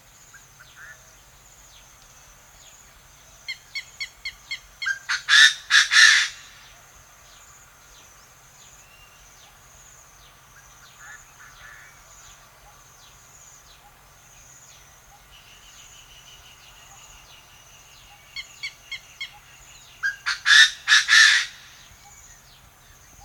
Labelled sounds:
Chinese Francolin (Francolinus pintadeanus)
- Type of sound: song